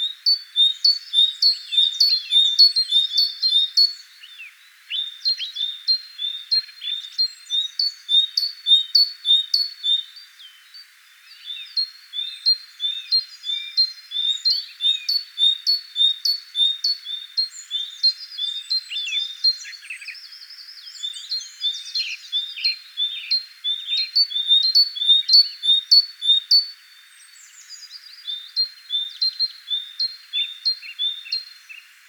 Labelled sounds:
Great Tit (Parus major)
- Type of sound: song